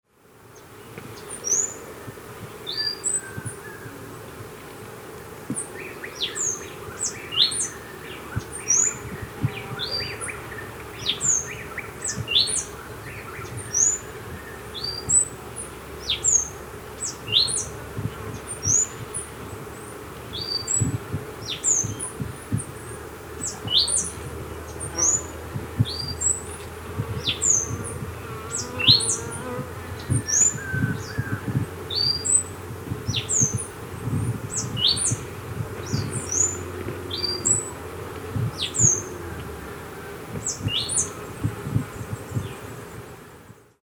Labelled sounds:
Grey-browed Brushfinch (Arremon assimilis)
- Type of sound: song
- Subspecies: nigrifrons
- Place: Loja: Cajanuma, Ecuador
- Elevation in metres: 2700
- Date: 1996-12-29 10:40